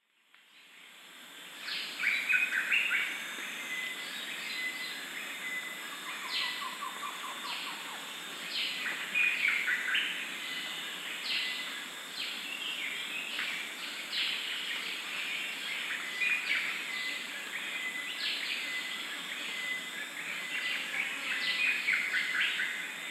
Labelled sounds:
Olive-winged Bulbul (Pycnonotus plumosus)
- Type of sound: song
- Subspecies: plumosus
- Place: Lambir Hills National Park, Sarawak, Malaysia
- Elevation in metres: 170
- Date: 2015-07-25 08:00